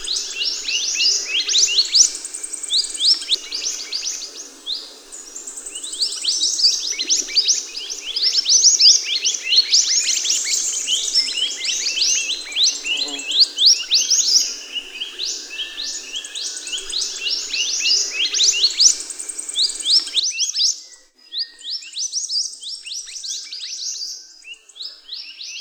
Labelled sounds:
Orange Minivet (Pericrocotus flammeus)
- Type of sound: call